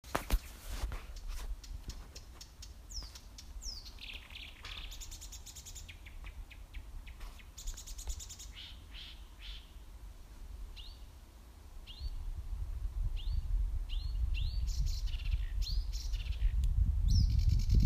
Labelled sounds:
Marsh Warbler (Acrocephalus palustris)
- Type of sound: song
- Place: Gmina Piaseczno (near Józefosław), piaseczyński, mazowieckie, Poland
- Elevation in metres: 110
- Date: 2017-06-11 01:30
- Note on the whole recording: Song including imitations of Turdus merula, Turdus philomelos, Phylloscopus collybita?, Acrocephalus schoenobaenus, Passer montanus, Chloris chloris, Hirundo rustica, Dendrocopos major, Pica pica, Delichon urbicium?, Lanius collurio, Luscinia megarhynchos?, Dendrocopos syriacus, Jynx torquilla, Sturnus vulgaris, Turdus merula, Fringilla coelebs, Cyanistes caeruleus, Linaria cannabina, Coturnix coturnix, Parus major, Hippolais icterina and probably more